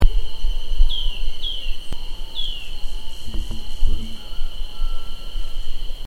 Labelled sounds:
Golden-faced Tyrannulet (Zimmerius chrysops)
- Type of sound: song
- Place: Heliconia, Antioquia, Colombia
- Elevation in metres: 1700
- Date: 2017-07-03 16:00
- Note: Single male heard in a isolated branch in forest edge. Recording distance was 10 meters